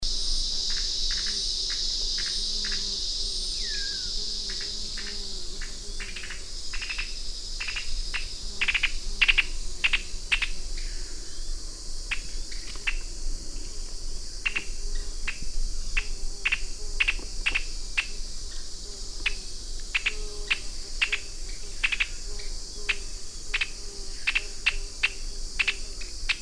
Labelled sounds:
Fasciated Antshrike (Cymbilaimus lineatus)
- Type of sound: call
- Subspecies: intermedius
- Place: Borba, Amazonas, Brazil
- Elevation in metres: 30
- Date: 2004-08-14 10:40
- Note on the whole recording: Terra firme forest. Male. Also two whistles